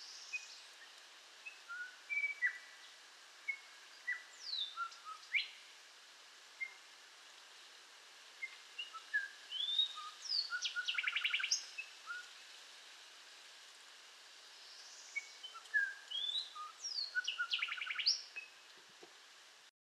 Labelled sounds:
Sinaloa Wren (Thryophilus sinaloa)
- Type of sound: song